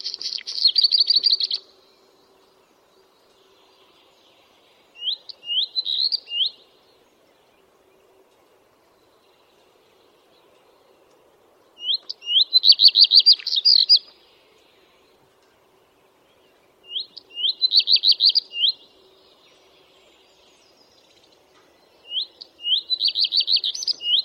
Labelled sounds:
Common Redstart (Phoenicurus phoenicurus)
- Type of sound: Song